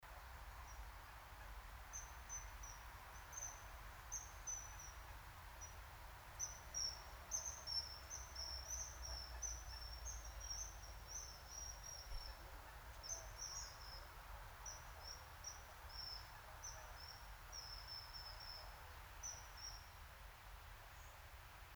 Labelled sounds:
Common Kingfisher (Alcedo atthis)
- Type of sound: call, flight call
- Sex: female, male
- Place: Córdoba, Córdoba, Andalucía, Spain
- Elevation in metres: 90
- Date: 2018-01-01